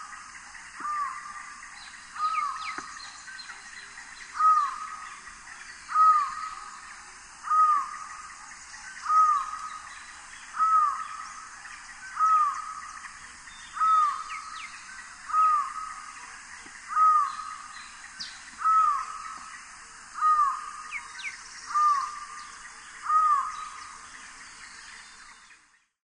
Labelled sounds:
Congo Serpent Eagle (Circaetus spectabilis)
- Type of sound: call